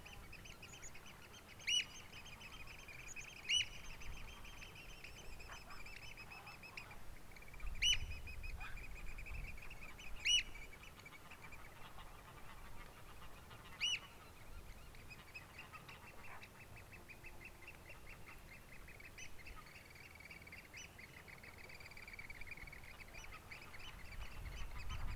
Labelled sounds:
Eurasian Oystercatcher (Haematopus ostralegus)
- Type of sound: call